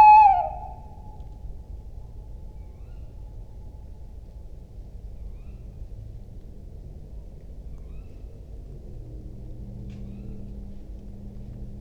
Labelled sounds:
Tawny Owl (Strix aluco)
- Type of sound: song